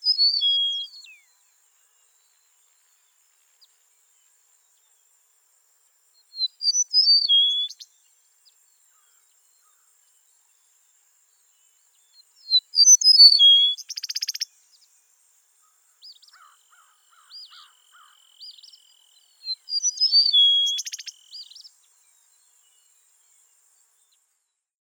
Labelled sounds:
Eastern Meadowlark (Sturnella magna)